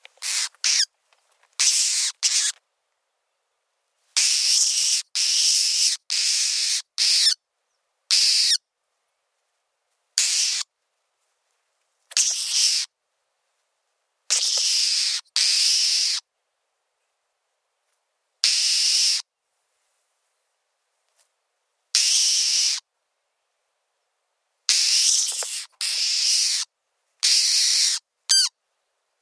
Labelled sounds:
Eurasian Wryneck (Jynx torquilla)
- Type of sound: alarm call
- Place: Bloemendaal, Bloemendaal, North Holland, Netherlands
- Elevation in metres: 10
- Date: 2013-08-25 10:00